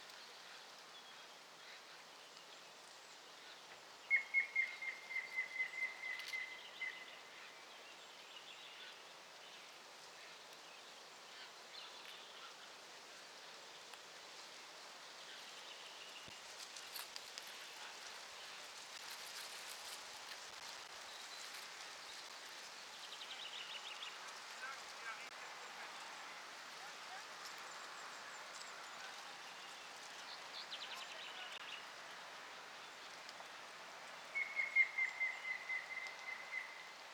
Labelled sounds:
Grey-headed Woodpecker (Picus canus)
- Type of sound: song